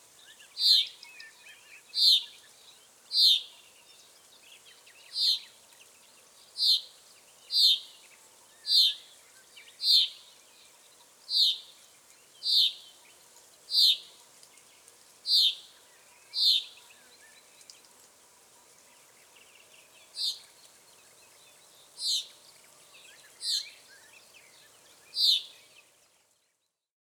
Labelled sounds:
Common Chaffinch (Fringilla coelebs)
- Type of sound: rain call